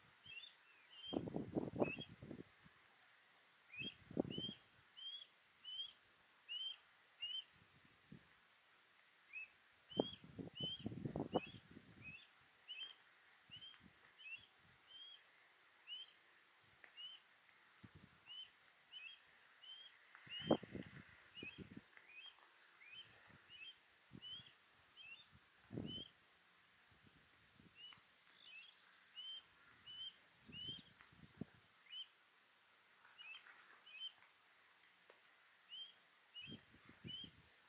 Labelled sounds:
Western Osprey (Pandion haliaetus)
- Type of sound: call
- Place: Calvi, Haute-Corse, Corse, France
- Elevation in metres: 140
- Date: 2019-05-30 15:30